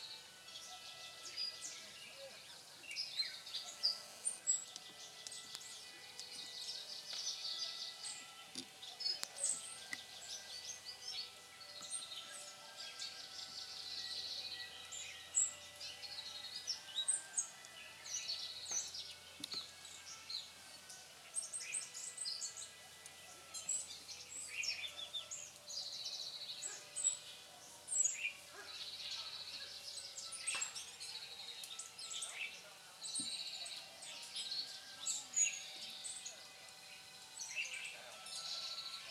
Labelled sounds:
Asian Brown Flycatcher (Muscicapa dauurica)
- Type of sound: subsong